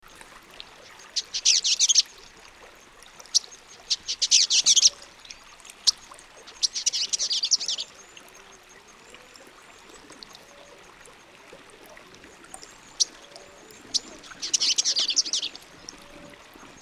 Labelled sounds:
Village Indigobird (Vidua chalybeata)
- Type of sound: song
- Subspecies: ultramarina
- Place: Jemma Valley, Ethiopia
- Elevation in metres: 1500
- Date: 2014-12-20 09:15
- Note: songs from a male bird perched on top of a small bush in open scrub above a rocky stream